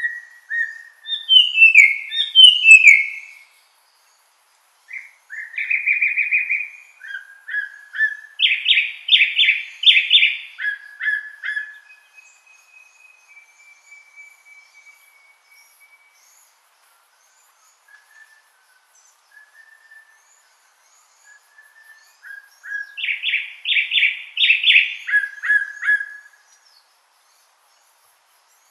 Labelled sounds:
Rüppell's Robin-Chat (Cossypha semirufa)
- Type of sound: song